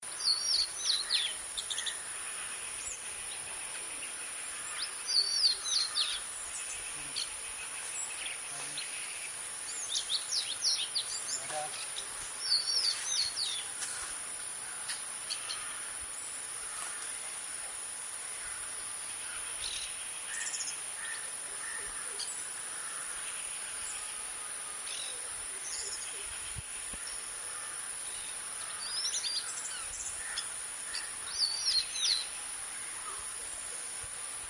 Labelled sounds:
Asian Brown Flycatcher (Muscicapa dauurica)
- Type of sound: call
- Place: Kodampilly, Ernakulam, Kerala, India
- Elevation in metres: 30
- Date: 2015-11-21 10:30